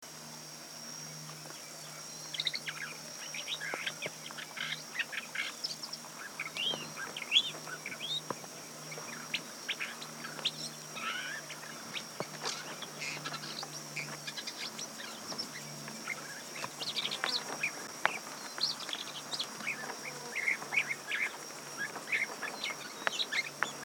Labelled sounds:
Lesser Grey Shrike (Lanius minor)
- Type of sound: song
- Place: Benfontijn Gamereserve, Lejweleputswa, Free State, South Africa
- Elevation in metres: 1200
- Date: 2013-01-20